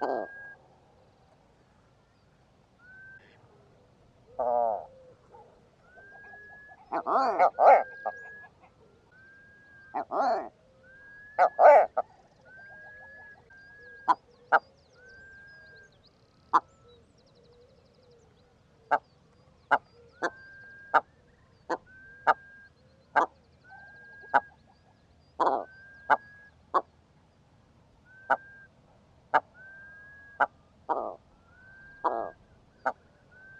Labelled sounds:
Willow Ptarmigan (Lagopus lagopus)
- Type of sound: call